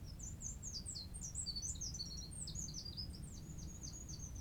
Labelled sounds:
Eurasian Wren (Troglodytes troglodytes)
- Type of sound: song
- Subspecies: troglodytes
- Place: Behind the hospital Flat Holm, United Kingdom
- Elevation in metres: 30
- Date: 2017-08-13 07:30